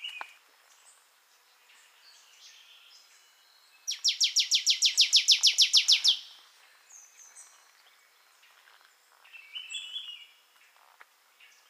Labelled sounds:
Green-backed Sparrow (Arremonops chloronotus)